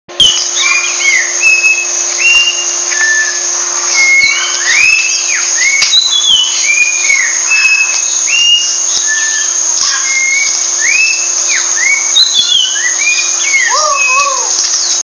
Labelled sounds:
Yellow-backed Oriole (Icterus chrysater)
- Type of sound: song
- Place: Portalon, Quepos, Puntarenas, Costa Rica
- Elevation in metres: 10
- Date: 2014-10-15 16:30
- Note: Bird was in a mixed habitat, cattle pasture land, banana field and teak wood, perched about 10 meters above ground on teak tree. Accompanied by at least 7 Black cowled orioles. The yellow backed lead the flock at all times as the others followed him every time he flew to another tree